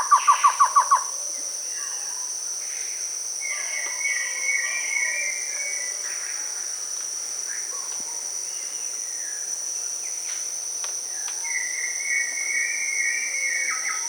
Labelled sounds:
Cocha Antshrike (Thamnophilus praecox)
- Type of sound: song